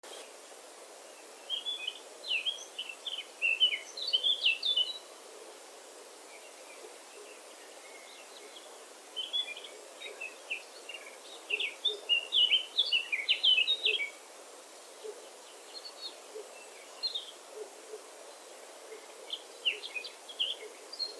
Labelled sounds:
Eurasian Blackcap (Sylvia atricapilla)
- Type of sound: song
- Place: Augsburg, Siebentischwald, east of past Behringer Hof, Germany
- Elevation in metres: 500
- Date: 2017-06-08 11:30
- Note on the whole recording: in undergrowth in mixed forest -sound was 4 days long trapped at this place -habi{KNÖd-2}